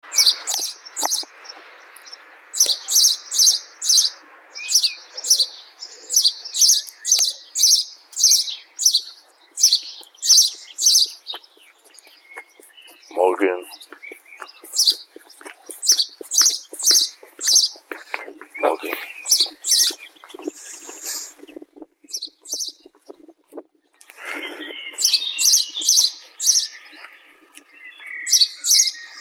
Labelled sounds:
House Sparrow (Passer domesticus)
- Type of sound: call
- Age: juvenile, uncertain
- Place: Bobingen / Schwettinger -in Bayern, Germany
- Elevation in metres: 516
- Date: 2018-05-11